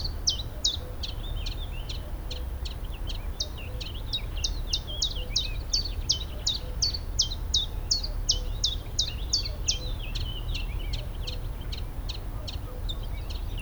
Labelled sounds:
Common Chiffchaff (Phylloscopus collybita)
- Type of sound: song
- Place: Brenzone (near Brenzone sul Garda), Provincia di Verona, Veneto, Italy
- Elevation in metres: 340
- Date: 2017-04-30 10:45